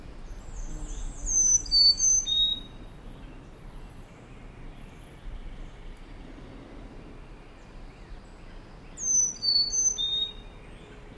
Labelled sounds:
Carolina Chickadee (Poecile carolinensis)
- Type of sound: song
- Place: Sewanee, Franklin County, Tennessee, United States
- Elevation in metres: 580
- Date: 2007-03-28 07:08
- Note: Clear whistled songs: ss-tee ss-dee